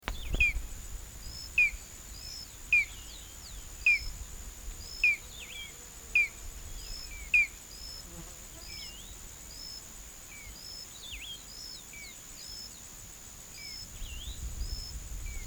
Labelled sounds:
Collared Crescentchest (Melanopareia torquata)
- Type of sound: song
- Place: Aguara Nu, Paraguay
- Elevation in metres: 440
- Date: 1997-12-03